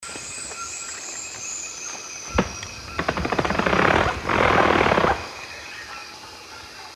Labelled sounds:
Blue-throated Piping Guan (Pipile cumanensis)
- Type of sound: wing flutter
- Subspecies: cumanensis
- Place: Parque Estadual Chandless, Santa Rosa do Purus, Acre, Brazil
- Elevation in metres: 220
- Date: 2008-08-06 7:54
- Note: DCB 627-8r, in flight display; white head,blue throated